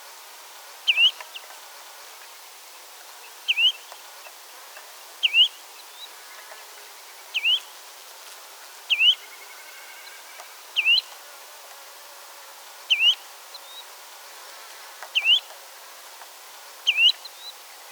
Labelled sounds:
Spotted Redshank (Tringa erythropus)
- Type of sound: alarm call, call, song
- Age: adult
- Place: Kautokeino kommune, Finnmark, Norway
- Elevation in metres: 320
- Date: 2021-07-03 04:30